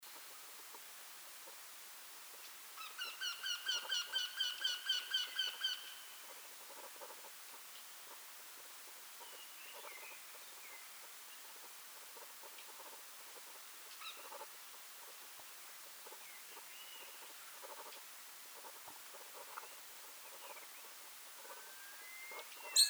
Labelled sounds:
Eurasian Wryneck (Jynx torquilla)
- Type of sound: song
- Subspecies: chinensis
- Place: Baga Bogt, Baruunbayan-Ulaan, Övörkhangai, Mongolia
- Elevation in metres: 2300
- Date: 2019-05-29 06:21